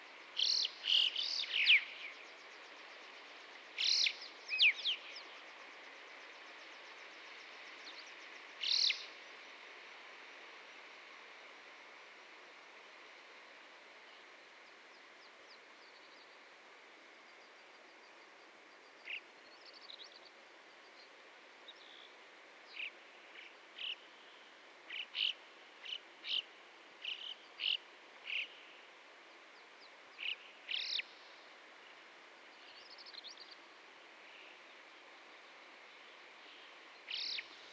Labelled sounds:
Alpine Chough (Pyrrhocorax graculus)
- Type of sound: call, flight call
- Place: Le Reposoir, Haute-Savoie, Auvergne-Rhône-Alpes, France
- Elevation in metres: 2100
- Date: 2020-06-08 7:00